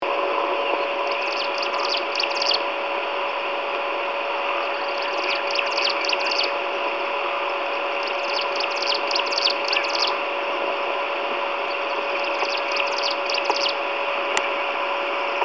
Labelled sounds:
Burmese Prinia (Prinia cooki)
- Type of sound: call
- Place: Kalaw, Taunggyi, Shan, Myanmar
- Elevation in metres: 1500
- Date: 2017-11-07 07:30